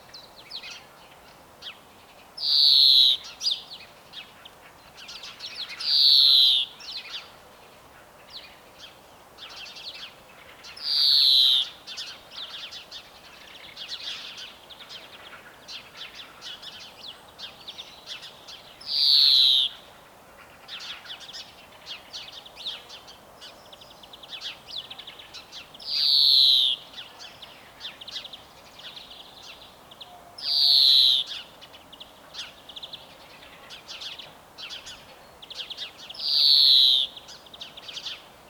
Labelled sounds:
European Greenfinch (Chloris chloris)
- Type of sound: song